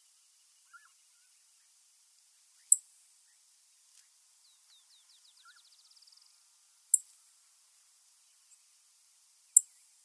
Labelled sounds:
Black-chinned Sparrow (Spizella atrogularis)
- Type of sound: call